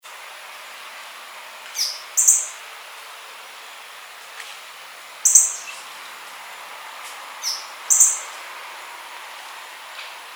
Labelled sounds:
Bronzed Cowbird (Molothrus aeneus)
- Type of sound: begging call
- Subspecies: aeneus
- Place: Sureway Woods, Grand Isle, Jefferson Par., Louisiana, United States
- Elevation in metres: 1
- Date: 2012-08-13 06:00